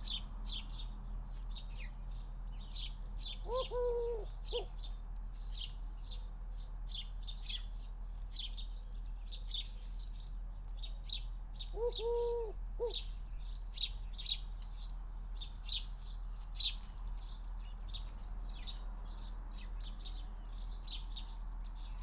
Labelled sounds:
Eurasian Collared Dove (Streptopelia decaocto)